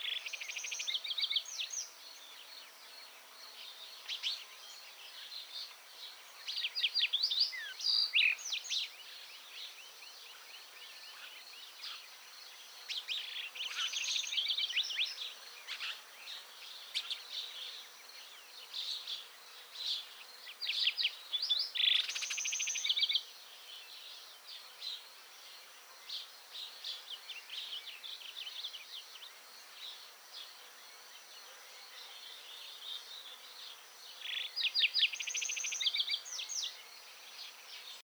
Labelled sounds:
Lark Sparrow (Chondestes grammacus)
- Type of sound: song